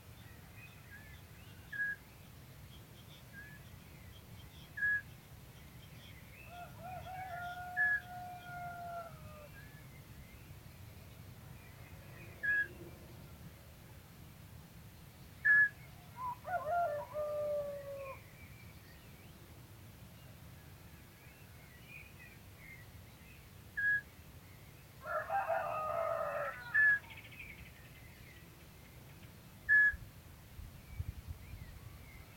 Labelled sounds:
Eurasian Scops Owl (Otus scops)
- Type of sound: song